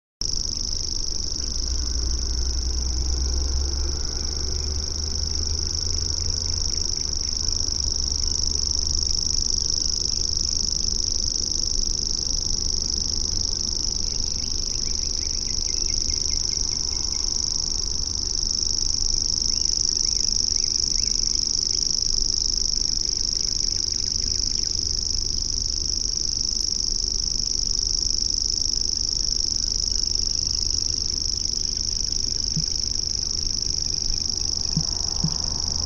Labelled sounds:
Common Grasshopper Warbler (Locustella naevia)
- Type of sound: song
- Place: Ostensjovann, Akershus, Norway
- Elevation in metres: 91
- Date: 2007-06-15 01:30